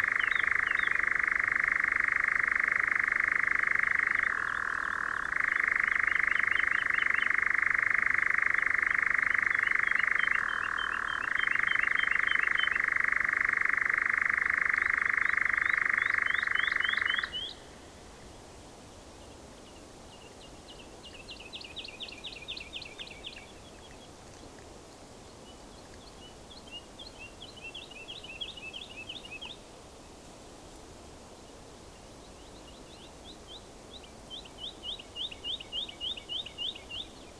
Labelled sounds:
European Nightjar (Caprimulgus europaeus)
- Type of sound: song